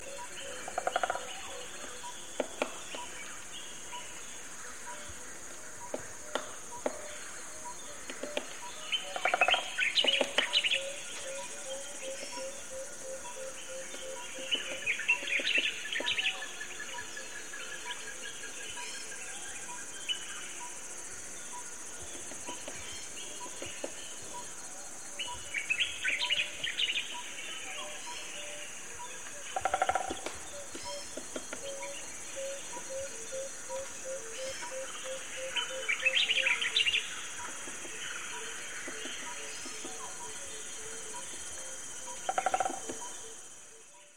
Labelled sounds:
Fire-bellied Woodpecker (Chloropicus pyrrhogaster)
- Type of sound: drumming
- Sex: female, male
- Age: adult
- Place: Mont Tonkoui (lower area), Man, Montagnes District, Ivory Coast
- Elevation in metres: 800
- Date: 2020-01-11 08:00
- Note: Male drumming and female tapping. Both birds on a dead isolated tree near a small cocoa plantation